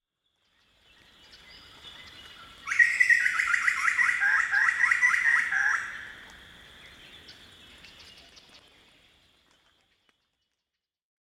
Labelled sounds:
Grey Butcherbird (Cracticus torquatus)
- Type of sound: song
- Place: Dharug National Park (near Gunderman), New South Wales, Australia
- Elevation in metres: 220
- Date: 2015-03-20 08:00
- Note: Cackling-type song